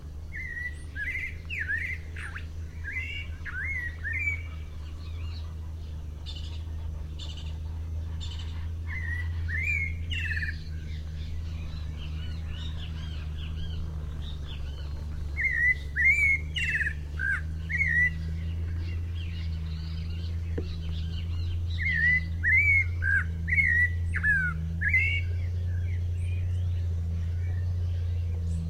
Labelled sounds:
Rufous-backed Thrush (Turdus rufopalliatus)
- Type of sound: song
- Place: Rancho las Trancas, Comala, Colima, Mexico
- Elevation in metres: 750
- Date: 2016-05-19 09:00